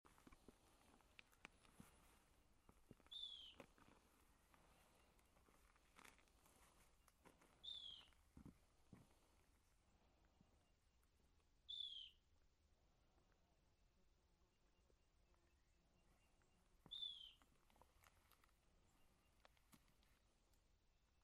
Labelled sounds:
Sierra Nevada Antpitta (Grallaria spatiator)
- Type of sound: call
- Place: above RNA El Dorado, Sierra de Santa Marta, Magdalena, Colombia
- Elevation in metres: 2600
- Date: 2016-04-05 10:00